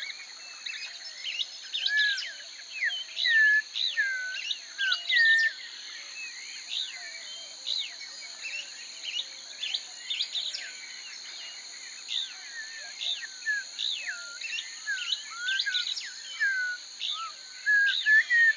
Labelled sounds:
Audubon's Oriole (Icterus graduacauda)